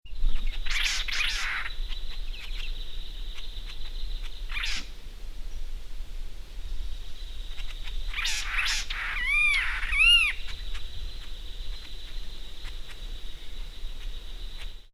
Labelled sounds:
White-browed Babbler (Pomatostomus superciliosus)
- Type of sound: call
- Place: Glen Davis, New South Wales, Australia
- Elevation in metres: 400
- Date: 2015-04-11 13:00